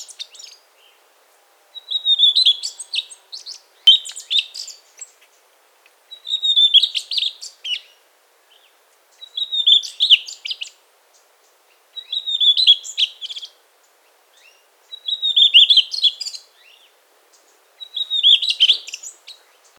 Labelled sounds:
Glossy-black Thrush (Turdus serranus)
- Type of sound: song